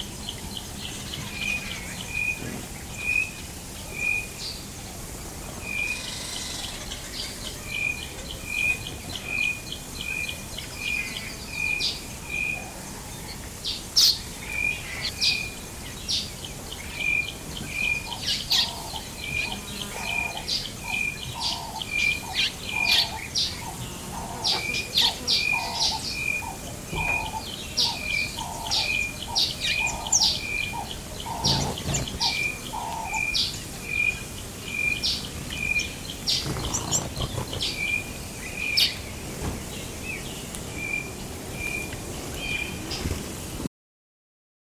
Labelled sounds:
Barred Wren-Warbler (Calamonastes fasciolatus)
- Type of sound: call